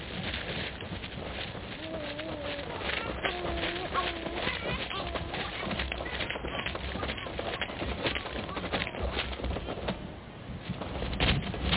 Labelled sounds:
Cory's Shearwater (Calonectris borealis)
- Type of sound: begging call